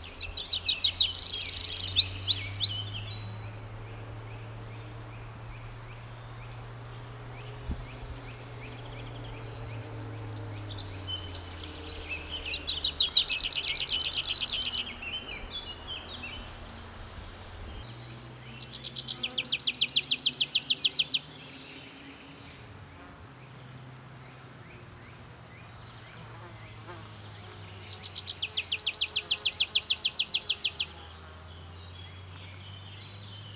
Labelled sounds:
Tree Pipit (Anthus trivialis)
- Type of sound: song